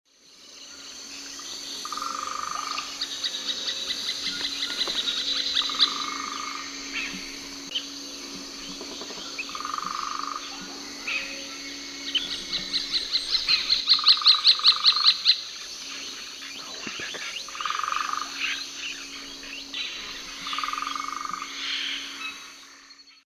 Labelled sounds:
Little Woodpecker (Veniliornis passerinus)
- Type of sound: drum, calls
- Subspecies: agilis
- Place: Sucumbíos: 'Sacha Lodge', n bank Río Napo, Ecuador
- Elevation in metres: 220